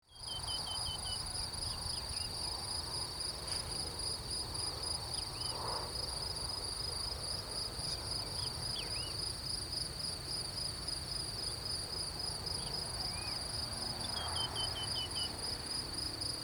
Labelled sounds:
Grey-breasted Crake (Laterallus exilis)
- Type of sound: call
- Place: Pontal do Paraná, Paraná, Brazil
- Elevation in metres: 0
- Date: 2016-07-06 07:30
- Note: Gravação feita em área de restinga com presença de vegetação rasteira mais densa, próximo a banhados